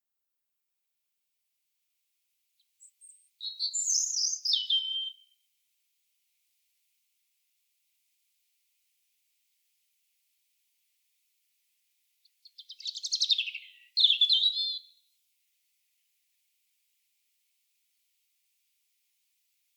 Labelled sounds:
European Robin (Erithacus rubecula)
- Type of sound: song
- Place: Essen-Werden, Ruhrgebiet, Nordrhein-Westfalen, Germany
- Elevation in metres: 110
- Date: 2017-03-25 02:29
- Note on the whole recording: 4 hours before sunrise. I never heard a Robin at such an early hour. It was sitting in a small tree besides a street-lamp. The same individual also sang in some nights before and after this recording